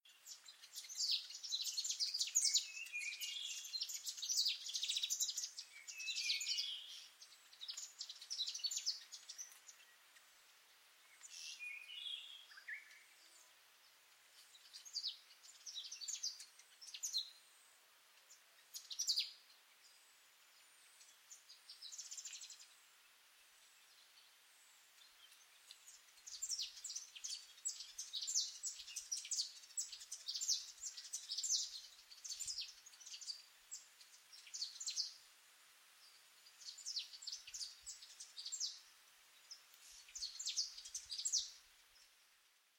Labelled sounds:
Variable Sunbird (Cinnyris venustus)
- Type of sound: song
- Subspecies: falkensteini
- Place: Maruri, Nairobi, Kenya
- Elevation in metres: 1600
- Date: 2015-12-10 07:45
- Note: 3 males chasing each other and singing repeatedly. Same as XC294923